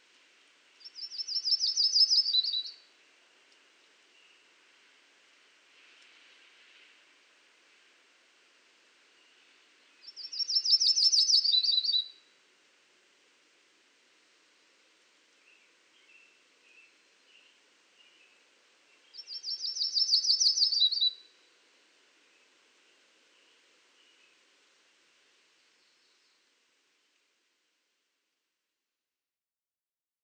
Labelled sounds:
Myrtle Warbler (Setophaga coronata)
- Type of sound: song